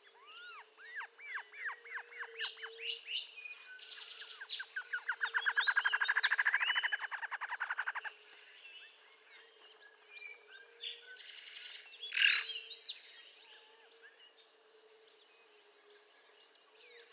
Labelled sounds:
Citreoline Trogon (Trogon citreolus)
- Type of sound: song